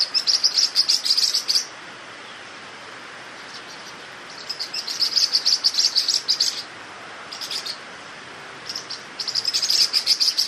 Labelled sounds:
Pacific Parrotlet (Forpus coelestis)
- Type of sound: song